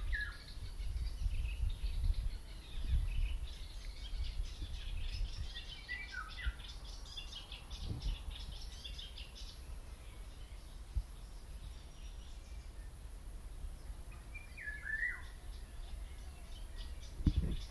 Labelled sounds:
Eurasian Golden Oriole (Oriolus oriolus)